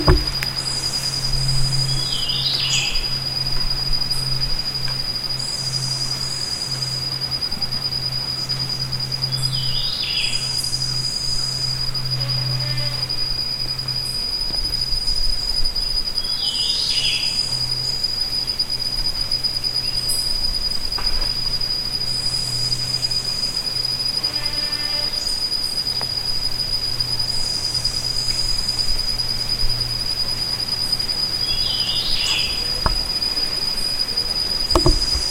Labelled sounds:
Speckle-breasted Wren (Pheugopedius sclateri)
- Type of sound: song
- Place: Guaduas, Cundinamarca, Colombia
- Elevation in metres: 1400
- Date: 2017-02-13 07:00
- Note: Other cut of the pair XC365945